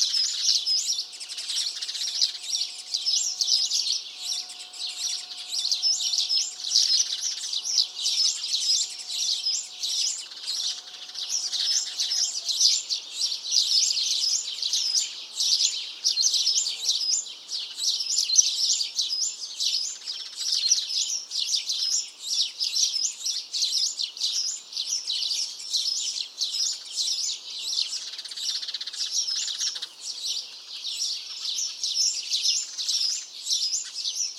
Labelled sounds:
Spanish Sparrow (Passer hispaniolensis)